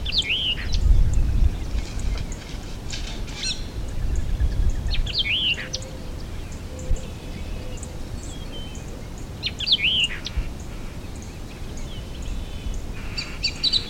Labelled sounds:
White-eyed Vireo (Vireo griseus)
- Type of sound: song